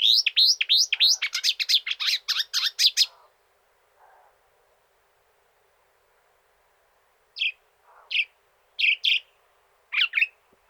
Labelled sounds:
Marsh Warbler (Acrocephalus palustris)
- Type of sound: song